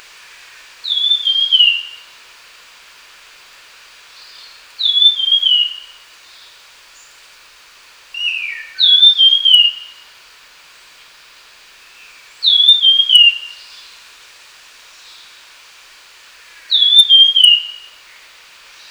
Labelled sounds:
White-breasted Wood Wren (Henicorhina leucosticta)
- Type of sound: song
- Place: Puntarenas, Costa Rica
- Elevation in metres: 1400
- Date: 2013-05-27 06:30